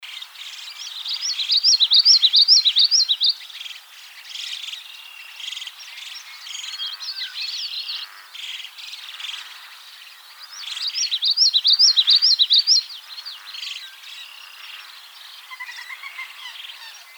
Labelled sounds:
Common Yellowthroat (Geothlypis trichas)
- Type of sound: song
- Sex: male
- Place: Goose Lake Natural Area, Hebron, McHenry County, Illinois, United States
- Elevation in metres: 260
- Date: 2016-07-04 10:58